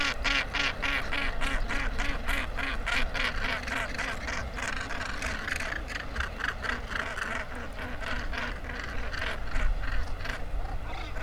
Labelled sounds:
Northern Gannet (Morus bassanus)
- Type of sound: call, flight call
- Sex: female, male
- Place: Bempton Cliffs, Flamborough Head, Northumberland, United Kingdom
- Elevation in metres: 40
- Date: 2014-06-26 07:07
- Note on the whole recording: Gannet calls ... RSPB Bempton Cliffs ... not filtered ... open lavalier mics on the end of a fishing net landing pole ... windblast